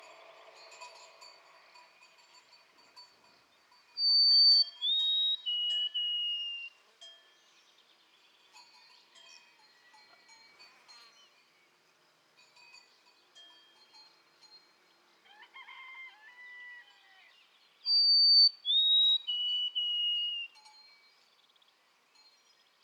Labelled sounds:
White-throated Sparrow (Zonotrichia albicollis)
- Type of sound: song
- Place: Arrondissement de Saint-Claude (near Les Bouchoux), Jura, Bourgogne-Franche-Comté, France
- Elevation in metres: 900
- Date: 2022-06-04 15:00